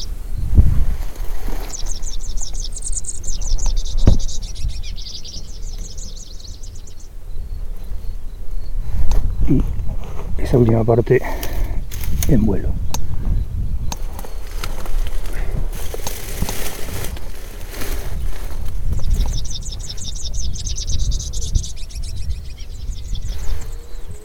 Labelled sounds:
Greater Yellow Finch (Sicalis auriventris)
- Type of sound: song